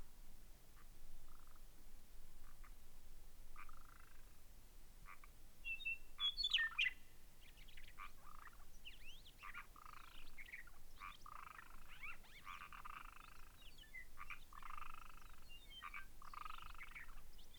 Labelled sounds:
Western Meadowlark (Sturnella neglecta)